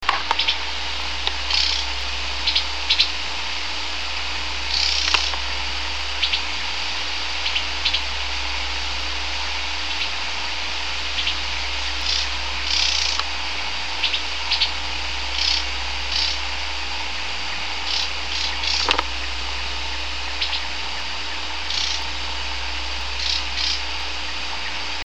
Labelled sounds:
Forbes's Blackbird (Anumara forbesi)
- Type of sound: display
- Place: Usina Trapiche, Mata das Cobras, Sirinhaém, Pernambuco, Brazil
- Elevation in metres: 0
- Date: 2007-01-28 9:20